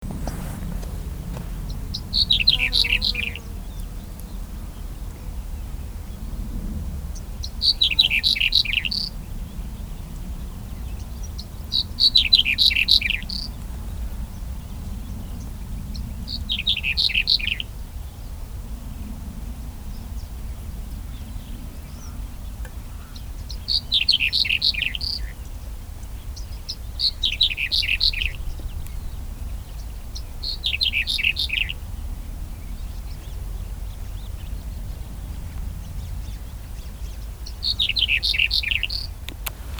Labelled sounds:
Red-headed Bunting (Emberiza bruniceps)
- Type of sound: song
- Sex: male
- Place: Kazminwody, Saryagash District, South Kazakhstan, Kazakhstan
- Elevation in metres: 360
- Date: 2014-05-13 06:00